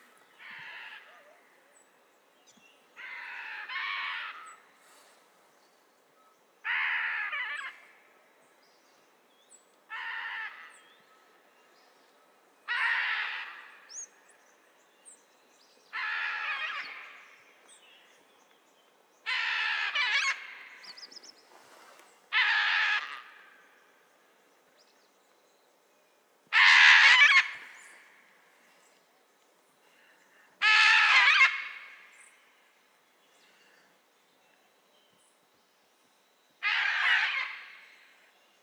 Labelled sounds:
Red-and-green Macaw (Ara chloropterus)
- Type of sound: call
- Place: below Sadiri Lodge, Bolivia
- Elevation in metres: 600
- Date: 2023-11-04 07:25